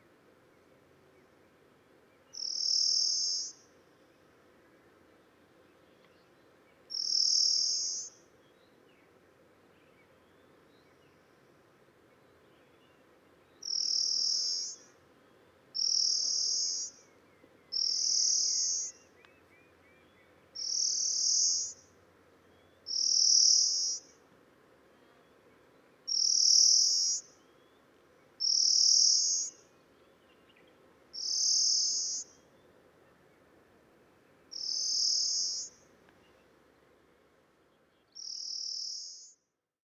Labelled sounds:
Pale Rockfinch (Carpospiza brachydactyla)
- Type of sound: song